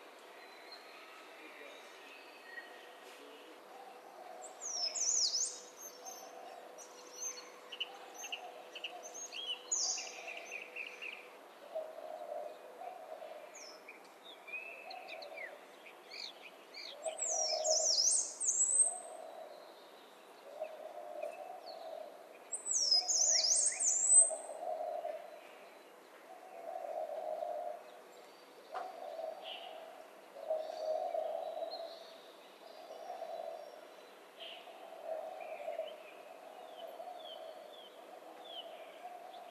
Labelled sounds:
Yellow-browed Warbler (Phylloscopus inornatus)